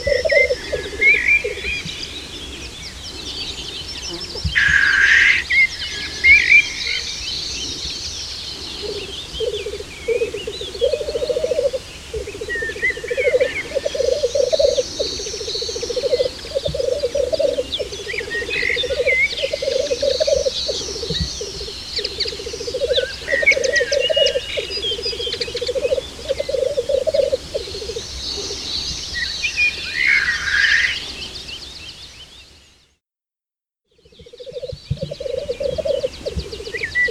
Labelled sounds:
Black Grouse (Lyrurus tetrix)
- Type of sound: song